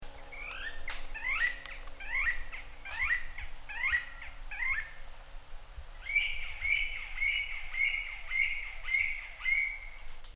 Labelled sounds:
Bar-bellied Woodcreeper (Hylexetastes stresemanni)
- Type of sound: song
- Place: Porto Velho, Rondônia, Brazil
- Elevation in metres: 150
- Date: 2015-03-16 08:00